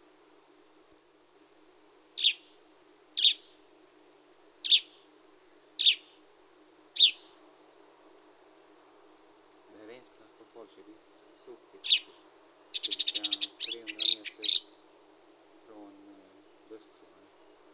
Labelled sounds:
Marsh Warbler (Acrocephalus palustris)
- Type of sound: song